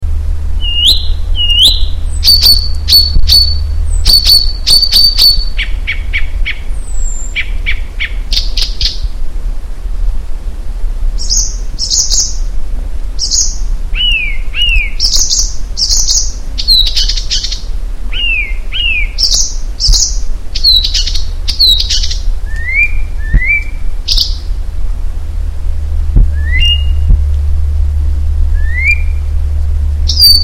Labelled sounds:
Blyth's Reed Warbler (Acrocephalus dumetorum)
- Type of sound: song
- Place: Ljunga, Ljungby, Kronobergs län, Sweden
- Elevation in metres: 150
- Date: 2006-06-24 23:00